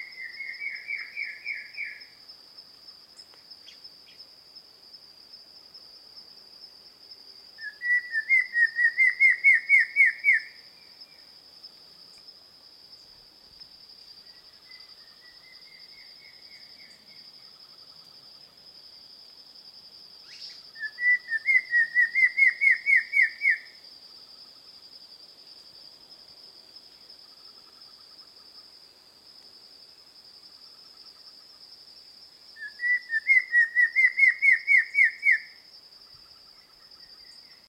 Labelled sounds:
White-browed Antpitta (Hylopezus ochroleucus)
- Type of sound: song